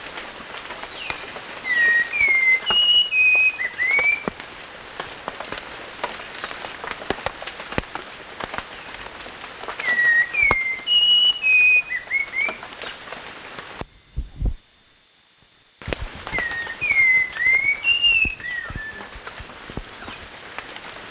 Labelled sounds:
Spot-winged Thrush (Geokichla spiloptera)
- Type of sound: song